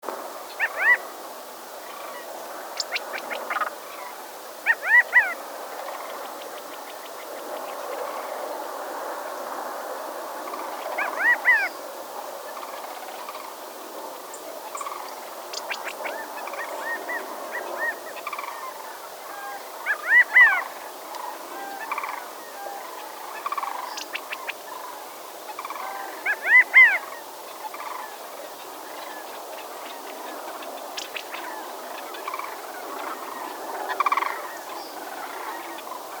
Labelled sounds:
California Quail (Callipepla californica)
- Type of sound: call, song
- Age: adult
- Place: NW Oak Island Rd, Sauvie Island, Multnomah County, Oregon, United States
- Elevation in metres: 10
- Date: 2019-11-06 11:51